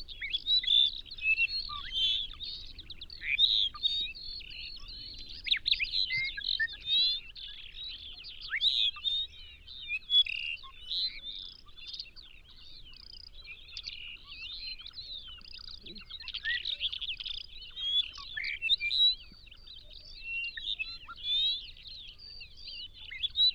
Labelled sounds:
Dupont's Lark (Chersophilus duponti)
- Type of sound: song